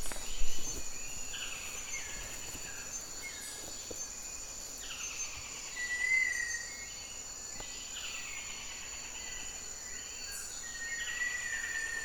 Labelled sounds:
Little Tinamou (Crypturellus soui)
- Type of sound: song